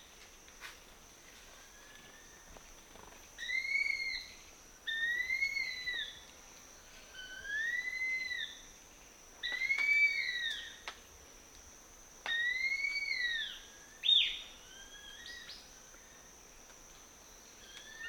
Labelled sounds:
Rufous-tailed Flatbill (Ramphotrigon ruficauda)